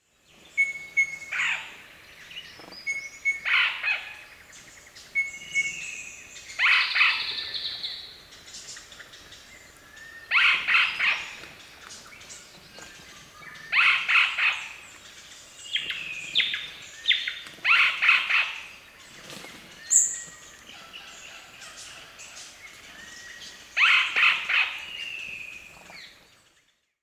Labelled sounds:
Australian Owlet-nightjar (Aegotheles cristatus)
- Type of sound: song
- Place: Mogo Creek, Yengo National Park, New South Wales, Australia
- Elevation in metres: 60
- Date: 2014-05-07 06:00